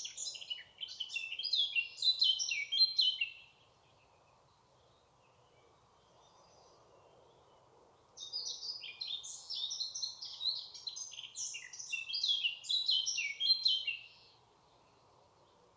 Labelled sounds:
Eurasian Blackcap (Sylvia atricapilla)
- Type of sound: song